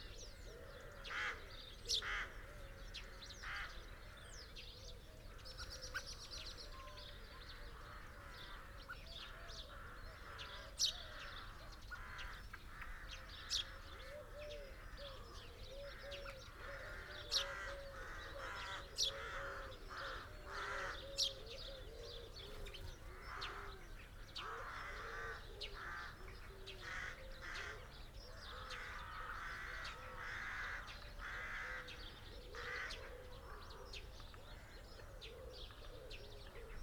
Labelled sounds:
Rook (Corvus frugilegus)